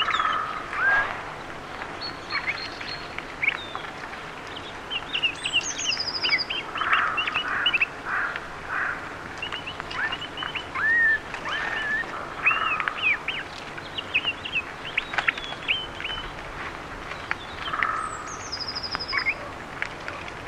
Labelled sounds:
Pine Grosbeak (Pinicola enucleator)